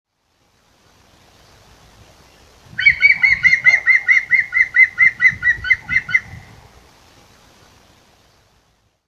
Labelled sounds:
European Green Woodpecker (Picus viridis)
- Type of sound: call
- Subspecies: karelini
- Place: Chervenakovets, Strelcha, Pazardzhik Province, Bulgaria
- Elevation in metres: 480
- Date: 2017-02-24 16:47